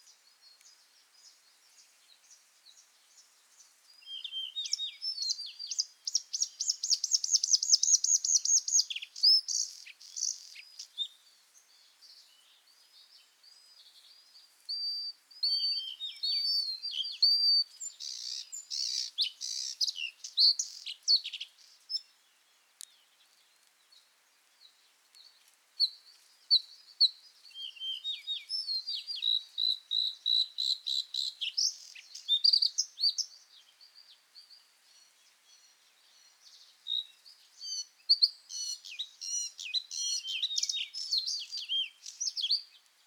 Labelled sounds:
Bluethroat (Luscinia svecica)
- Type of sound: song